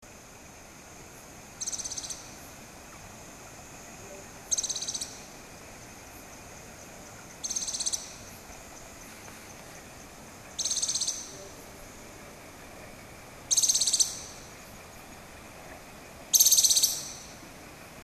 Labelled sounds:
Moluccan Woodcock (Scolopax rochussenii)
- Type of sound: song while roding
- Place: Obi island, 15 km East of Soligi, Indonesia
- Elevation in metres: 410
- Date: 2010-03-18
- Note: Moluccan Woodcock Scolopax rochussenii - first sound recording of the species. Bird seen : YES See : Thibault M., Defos du Rau P., Pineau O. & Pangimangen W. 2013. New and interesting records for the Obi archipelago (north Maluku, Indonesia), including field observations and first description of the vocalisation of Moluccan Woodcock Scolopax rochussenii. Bull BOC 133(2): 83–115